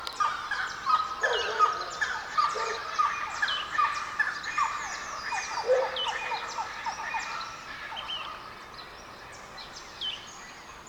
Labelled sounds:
Grey-cowled Wood Rail (Aramides cajaneus)
- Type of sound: song
- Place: Florianópolis, Florianópolis, Santa Catarina, Brazil
- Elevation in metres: 20
- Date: 2016-09-08 06:06